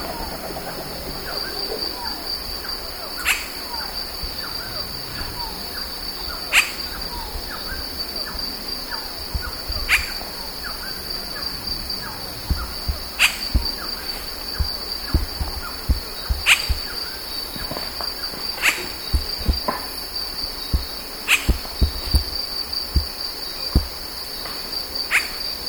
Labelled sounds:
Pale-shouldered Cicadabird (Edolisoma dohertyi)